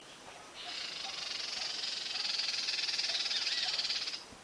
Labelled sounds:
Streak-backed Oriole (Icterus pustulatus)
- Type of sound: drumming
- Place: RSP Quelantaro., Nicaragua
- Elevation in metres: 130
- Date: 2016-10-13 07:00